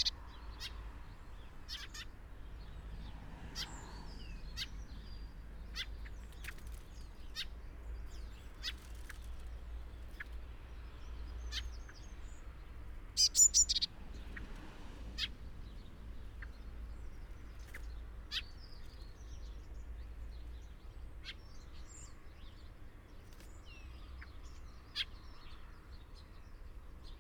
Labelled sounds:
Eurasian Blue Tit (Cyanistes caeruleus)